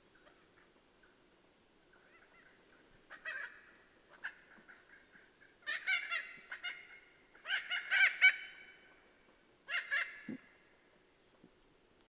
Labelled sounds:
Thick-billed Parrot (Rhynchopsitta pachyrhyncha)
- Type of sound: call